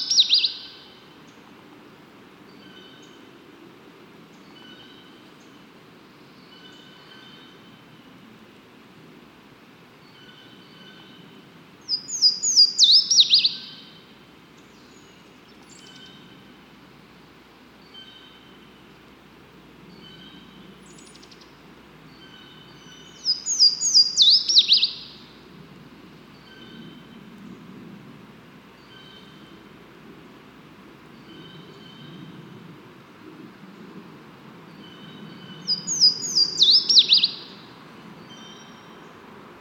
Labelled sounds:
Louisiana Waterthrush (Parkesia motacilla)
- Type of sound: song